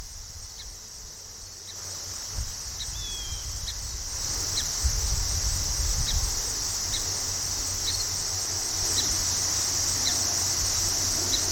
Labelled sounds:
Song Sparrow (Melospiza melodia)
- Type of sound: call
- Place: Hawk Rise Sanctuary (near Linden), Union County, New Jersey, United States
- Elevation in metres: 0
- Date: 2019-09-14 07:30
- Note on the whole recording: Vimp